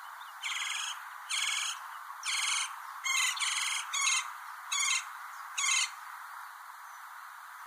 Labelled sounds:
Gila Woodpecker (Melanerpes uropygialis)
- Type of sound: song
- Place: Yuma East Wetlands, Yuma, Arizona, United States
- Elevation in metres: 40
- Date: 2020-04-20 07:00
- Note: "Office telephone" call